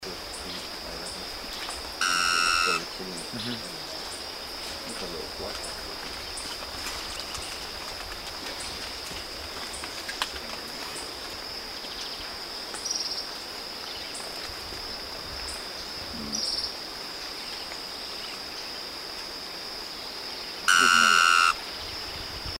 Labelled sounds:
Northern Bentbill (Oncostoma cinereigulare)
- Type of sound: song
- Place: Las Heliconias Lodge, Volcan Tenorio, Alajuela, Costa Rica
- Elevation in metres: 550
- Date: 2014-01-12 07:00